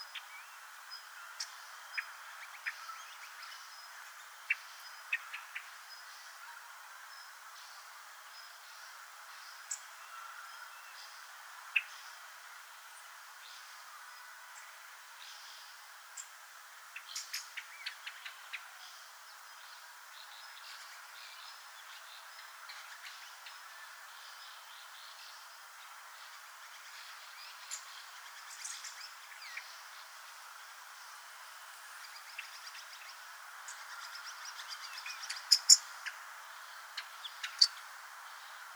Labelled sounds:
Black-breasted Thrush (Turdus dissimilis)